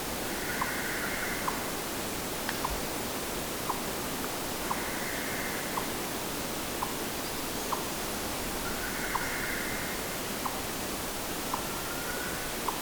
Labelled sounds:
Green Barbet (Stactolaema olivacea)
- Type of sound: call